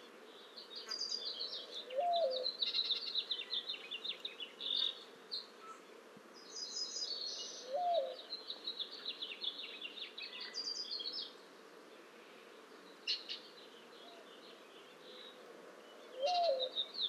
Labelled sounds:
Mourning Dove (Zenaida macroura)
- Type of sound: nest coo